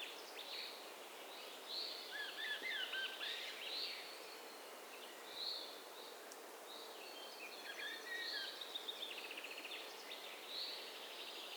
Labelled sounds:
Common Blackbird (Turdus merula)